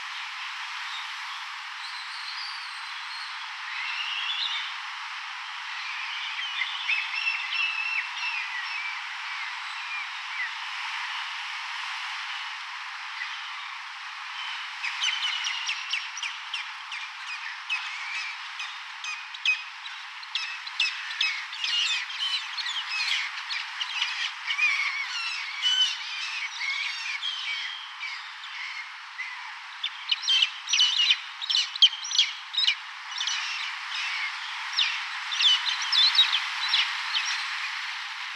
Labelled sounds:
Red-legged Cormorant (Poikilocarbo gaimardi)
- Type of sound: call, flight call, song
- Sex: female, male
- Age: adult
- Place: Caleta Chome, Hualpén, Bío Bío, Chile
- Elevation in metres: 10
- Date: 2023-01-13 12:30
- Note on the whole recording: Calls and reclaim were recorded in a small reproductive colony (50 nests) on the Biobío coast. Filter was applied below 800 Hz to filter background wave noise